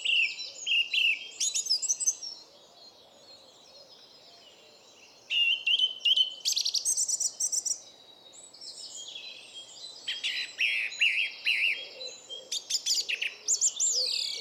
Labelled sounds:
Song Thrush (Turdus philomelos)
- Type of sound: song